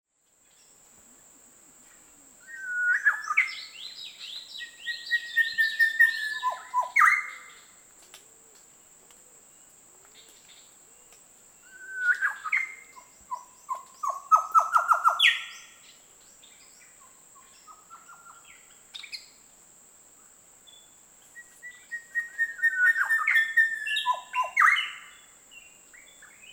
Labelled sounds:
Grey Shrikethrush (Colluricincla harmonica)
- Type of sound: song
- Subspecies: superciliosa
- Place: Lake Warangai, East Sepik Province, Papua New Guinea
- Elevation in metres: 45
- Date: 2010-06-16 08:50
- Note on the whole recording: In seasonally flooded Barringtonia/Neonauclea woodland at the edge of Lake Warangai